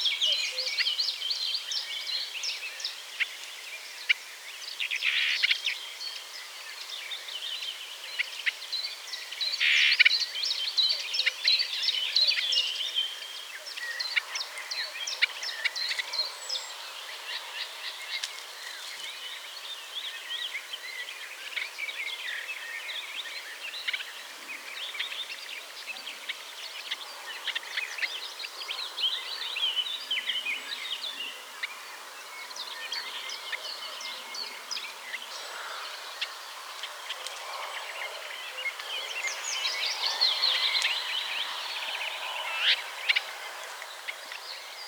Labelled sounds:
Common Whitethroat (Curruca communis)
- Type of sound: call